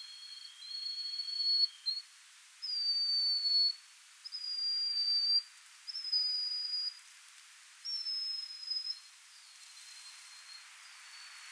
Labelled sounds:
Yellow-bellied Bush Warbler (Horornis acanthizoides)